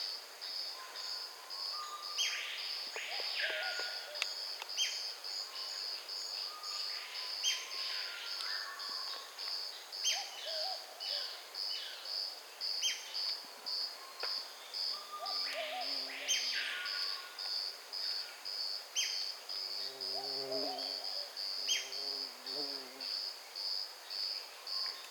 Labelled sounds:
White-crested Spadebill (Platyrinchus platyrhynchos)
- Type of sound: call
- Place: Serranía Sadiri, Madidi NP, La Paz, Bolivia
- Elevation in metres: 900
- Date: 2021-10-29 08:53